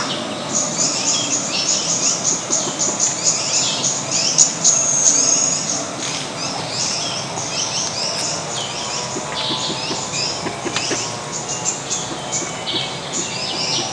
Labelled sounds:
Salvadori's Pheasant (Lophura inornata)
- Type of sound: call